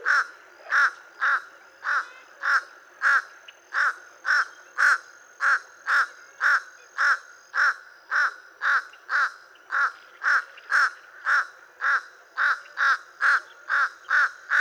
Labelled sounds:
Fish Crow (Corvus ossifragus)
- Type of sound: call